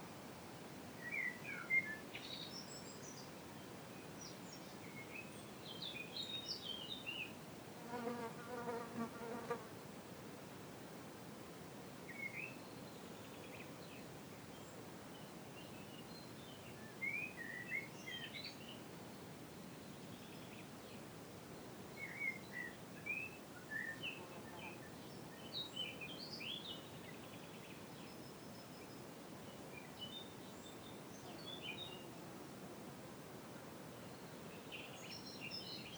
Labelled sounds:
Eurasian Blackcap (Sylvia atricapilla)